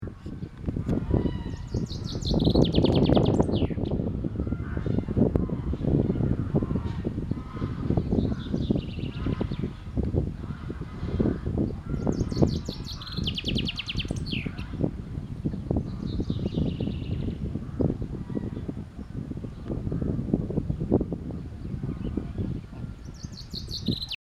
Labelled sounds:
Common Chaffinch (Fringilla coelebs)
- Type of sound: song
- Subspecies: coelebs
- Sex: male
- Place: Toky, Pidvolochys'kyi district, Ternopil's'ka oblast, Ukraine
- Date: 2017-03-21 13:16